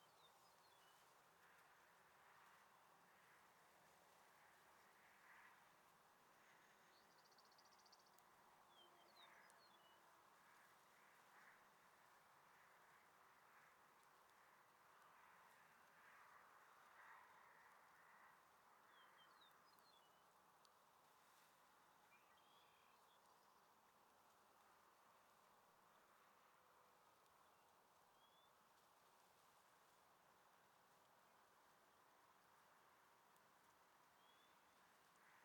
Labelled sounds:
Western Meadowlark (Sturnella neglecta)
- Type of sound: song